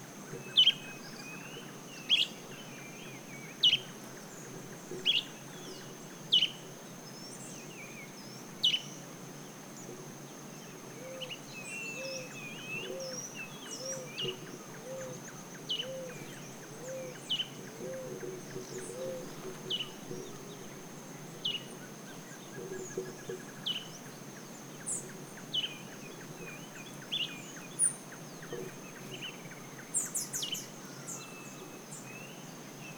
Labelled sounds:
Bran-colored Flycatcher (Myiophobus fasciatus)
- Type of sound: song